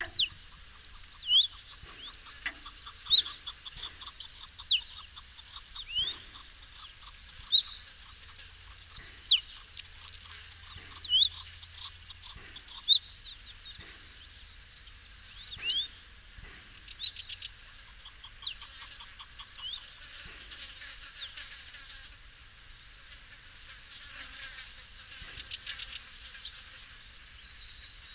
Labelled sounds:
Long-billed Pipit (Anthus similis)
- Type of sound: song
- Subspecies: captus
- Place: Emek HaMayanot, Yizrael, North District, Israel
- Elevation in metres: 260
- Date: 2019-04-07 10:00
- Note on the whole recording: wildtronics mono amplified Tascam DR05 audacity normalized -2db, aufilter